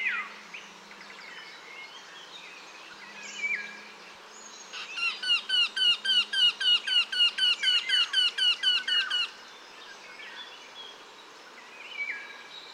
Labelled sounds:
Eurasian Wryneck (Jynx torquilla)
- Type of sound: song